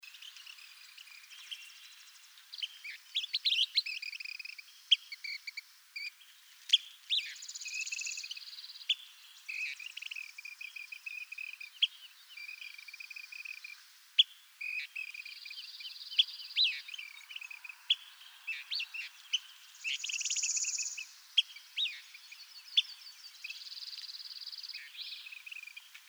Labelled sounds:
Alder Flycatcher (Empidonax alnorum)
- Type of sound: call, complex interaction calls
- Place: Pipeline Mainline Road, Fort Nelson, British Columbia, Canada
- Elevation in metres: 300
- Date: 2014-06-17 07:55